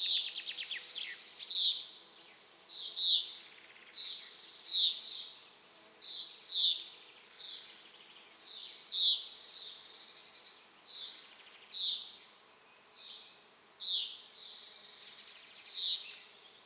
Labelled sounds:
Common Chaffinch (Fringilla coelebs)
- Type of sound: call